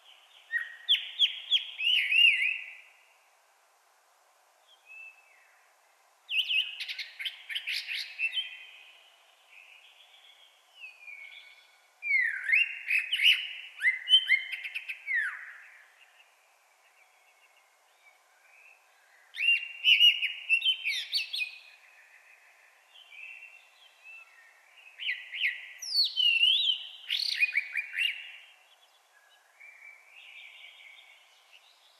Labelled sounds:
Chinese Blackbird (Turdus mandarinus)